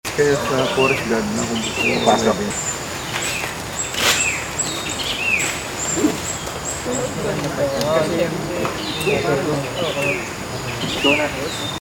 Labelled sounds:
Black-and-white Triller (Lalage melanoleuca)
- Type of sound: song
- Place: Mount Makiling National Park, Laguna Province, Luzon, Philippines